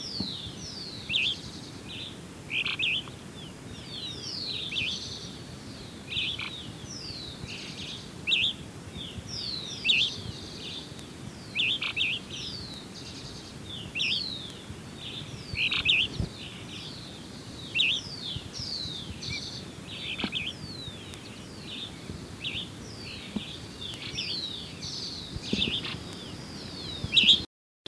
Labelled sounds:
White-crested Elaenia (Elaenia albiceps)
- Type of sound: dawn song